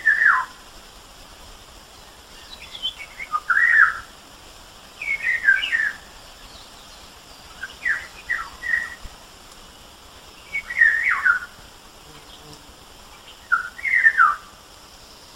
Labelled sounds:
Eurasian Golden Oriole (Oriolus oriolus)
- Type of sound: song